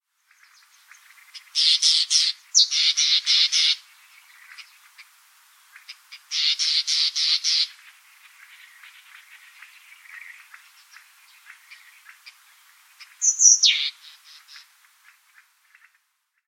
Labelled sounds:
Southern Black Tit (Melaniparus niger)
- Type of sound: call
- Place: Sibuya Private Reserve, Port Alfred, Western District, Eastern Cape, South Africa
- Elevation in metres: 40
- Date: 2017-05-16 09:43
- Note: Calling from a tree near a dry stream, answered by another